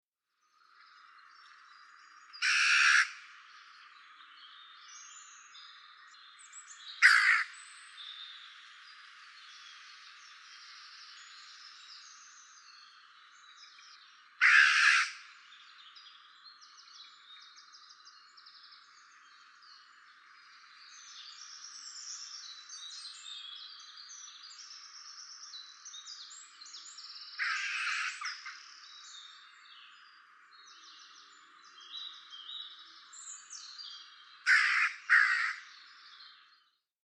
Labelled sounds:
Western Jackdaw (Coloeus monedula)
- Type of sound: call
- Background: Winterkoning)
- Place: Heidebos, Moerbeke, Oost-Vlaanderen, Belgium
- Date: 2007-05-01 09:05